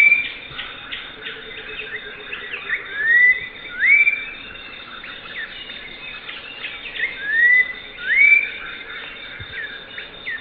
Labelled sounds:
Tanzanian Illadopsis (Illadopsis distans)